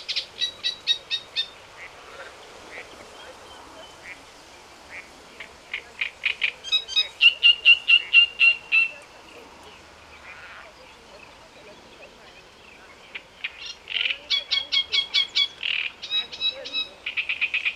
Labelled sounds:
Great Reed Warbler (Acrocephalus arundinaceus)
- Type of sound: song